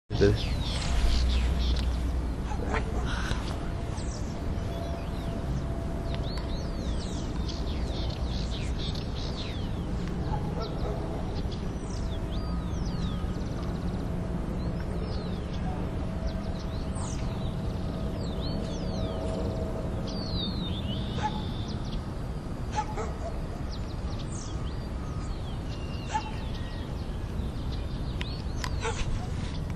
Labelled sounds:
Apolinar's Wren (Cistothorus apolinari)
- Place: Humedal de Tibanica, Bosa, Bogotá D.C., Colombia
- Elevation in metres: 2550
- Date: 2015-06-03 06:00